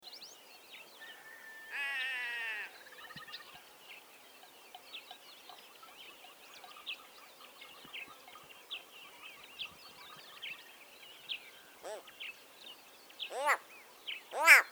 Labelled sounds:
White-bellied Go-away-bird (Crinifer leucogaster)
- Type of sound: call
- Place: Road past Engikaret, Monduli, Arusha Region, Tanzania
- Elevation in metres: 1400
- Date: 2017-11-13 06:11